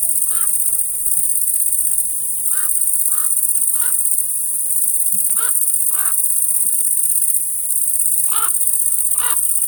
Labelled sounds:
Northern Raven (Corvus corax)
- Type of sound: call
- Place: Verrayes (near Lauzon), Valle d'Aosta, Valle d'Aosta, Italy
- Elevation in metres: 1500
- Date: 2020-07-16 17:45